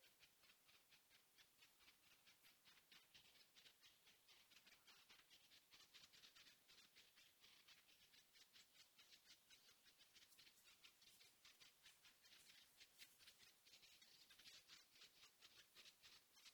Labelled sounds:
Eurasian Reed Warbler (Acrocephalus scirpaceus)
- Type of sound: song